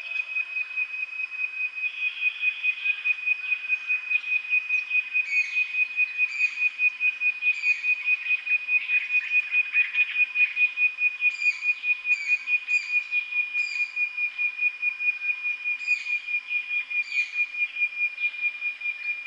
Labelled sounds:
Olive-green Camaroptera (Camaroptera chloronota)